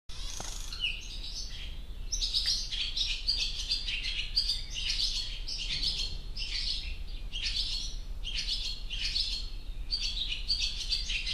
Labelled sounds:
Barn Swallow (Hirundo rustica)
- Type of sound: song
- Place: Dahme-Heideseen (near Storkow (Mark)), Brandenburg, Germany
- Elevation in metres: 40
- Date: 2014-06-14 04:40